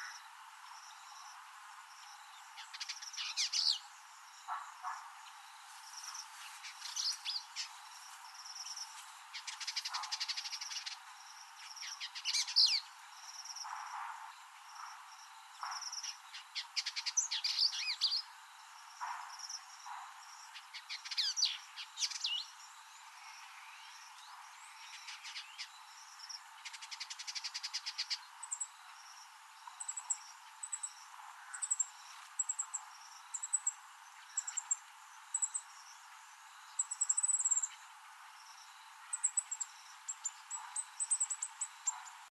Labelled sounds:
Zambezi Indigobird (Vidua codringtoni)